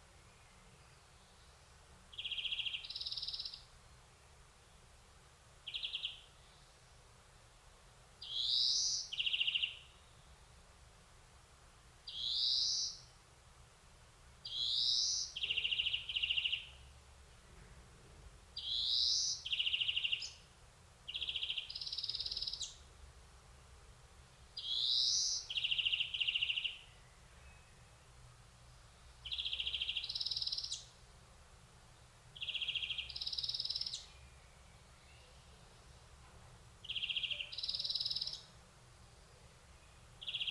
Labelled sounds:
European Greenfinch (Chloris chloris)
- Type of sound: song